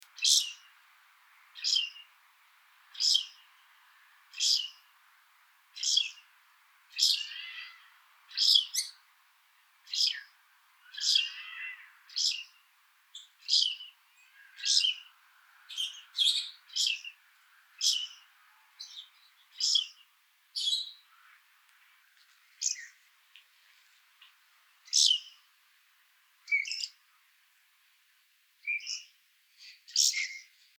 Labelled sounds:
Great Grey Shrike (Lanius excubitor)
- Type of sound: call, song
- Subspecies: koenigi
- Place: Playa Blanca, Lanzarote, Canarias, Spain
- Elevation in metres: 40
- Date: 2019-09-04 14:00